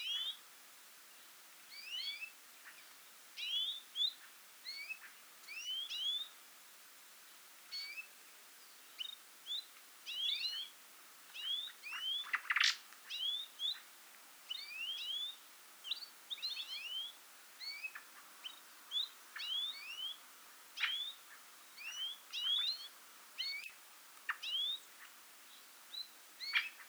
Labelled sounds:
Yemen Linnet (Linaria yemenensis)
- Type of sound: song